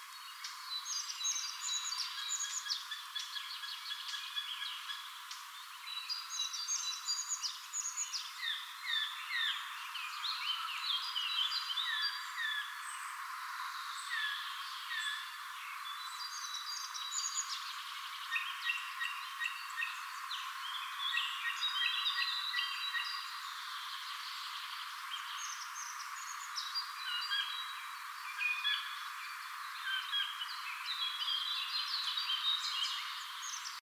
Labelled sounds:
Song Thrush (Turdus philomelos)